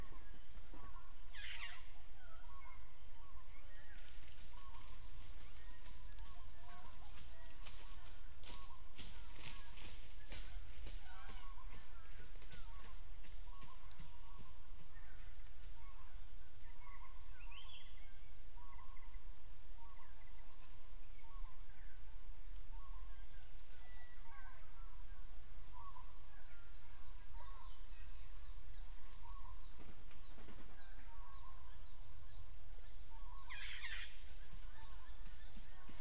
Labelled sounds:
Black-faced Cuckooshrike (Coracina novaehollandiae)
- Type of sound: call
- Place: K09, Kakadu, West Arnhem Shire, Northern Territory, Australia
- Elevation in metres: 30
- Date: 2018-05-05 06:50